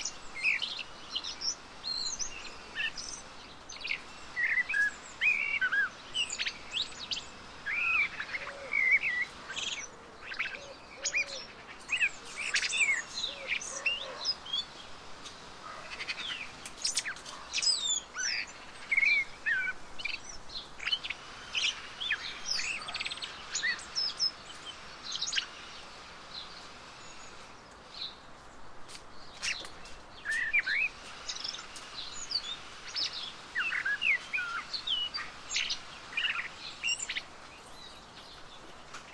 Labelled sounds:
Common Blackbird (Turdus merula)
- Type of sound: subsong